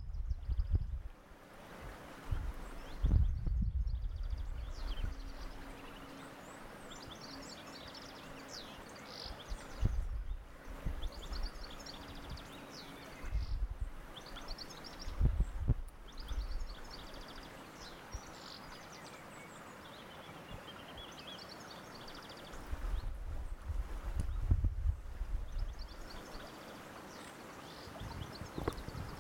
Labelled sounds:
Willow Warbler (Phylloscopus trochilus)
- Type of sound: song